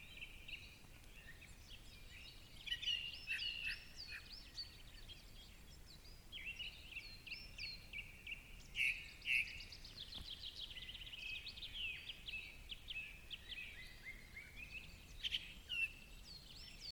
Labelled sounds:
Ring Ouzel (Turdus torquatus)
- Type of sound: Song